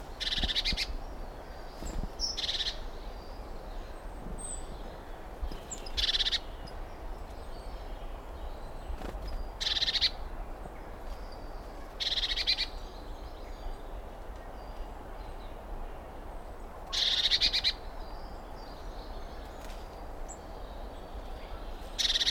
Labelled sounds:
Great Tit (Parus major)
- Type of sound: call, song
- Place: Lympne, Kent, England, United Kingdom
- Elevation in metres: 100
- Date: 2022-04-28 08:00